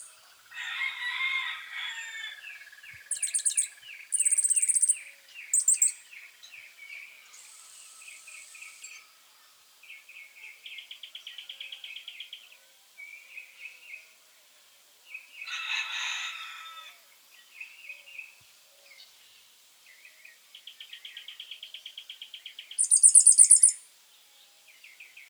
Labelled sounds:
Yellow-faced Grassquit (Tiaris olivaceus)
- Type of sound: song